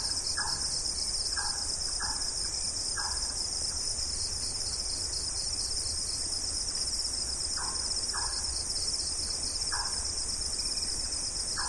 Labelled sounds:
Large-tailed Nightjar (Caprimulgus macrurus)
- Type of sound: song